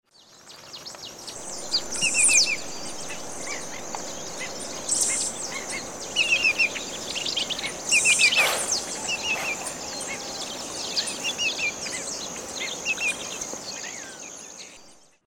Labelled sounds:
Greater Yellowlegs (Tringa melanoleuca)
- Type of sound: flight call
- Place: Manabí: Pedernales, Ecuador
- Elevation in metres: 30